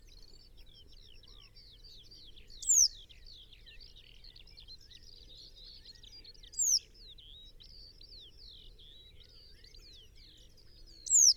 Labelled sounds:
Western Yellow Wagtail (Motacilla flava)
- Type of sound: call, flight call, song
- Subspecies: flavissima
- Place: Ryedale District, (near Helperthorpe), North Yorkshire, England, United Kingdom
- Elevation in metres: 80
- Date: 2019-05-15 05:44